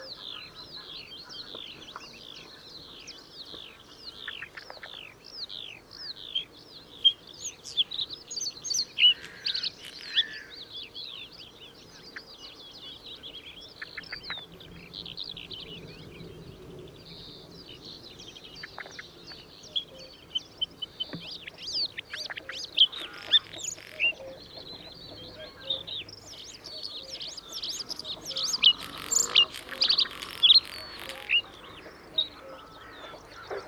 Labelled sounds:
Bluethroat (Luscinia svecica)
- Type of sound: song